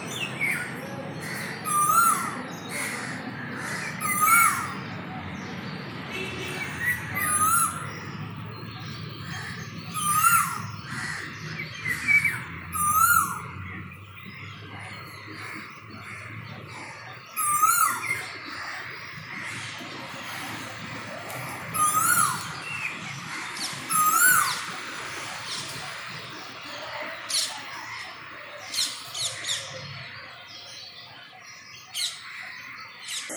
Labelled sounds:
Indian Golden Oriole (Oriolus kundoo)
- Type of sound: subsong